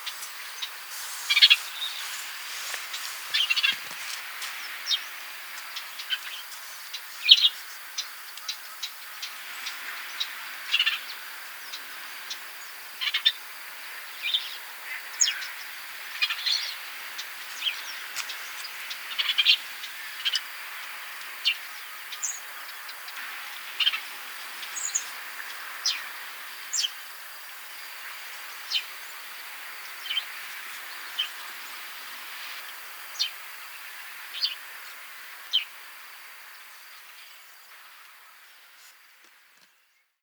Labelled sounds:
Northern Grey-headed Sparrow (Passer griseus)
- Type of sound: call